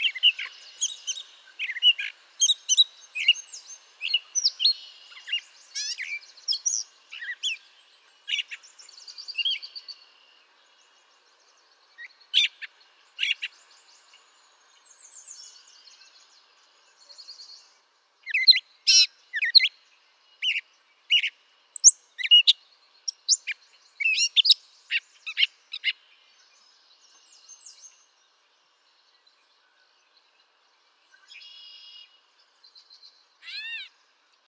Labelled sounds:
Grey Catbird (Dumetella carolinensis)
- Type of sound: song